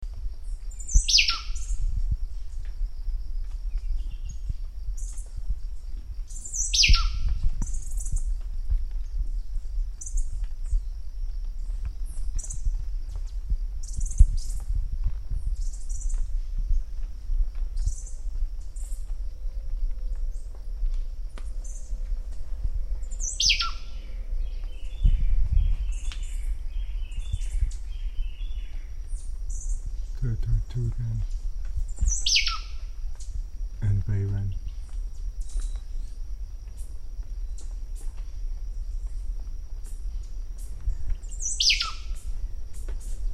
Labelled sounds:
Bay Wren (Cantorchilus nigricapillus)
- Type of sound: song
- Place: Naranjal-Cuenca road, Guayas, Ecuador
- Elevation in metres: 800
- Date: 2006-10-23 8:00
- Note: cool song